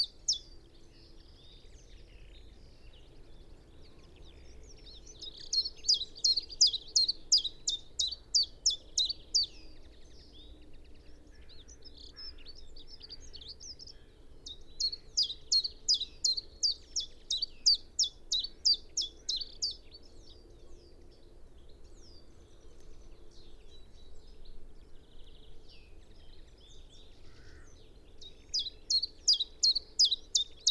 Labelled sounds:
Common Chiffchaff (Phylloscopus collybita)
- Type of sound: song